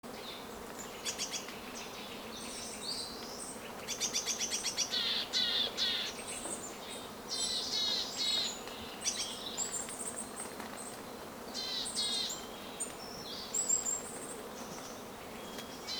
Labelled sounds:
Willow Tit (Poecile montanus)
- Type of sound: call
- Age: adult, juvenile
- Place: Linevichi, gorod Ussuriysk, Primorskiy kray, Russian Federation
- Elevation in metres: 120
- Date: 2015-06-23 08:00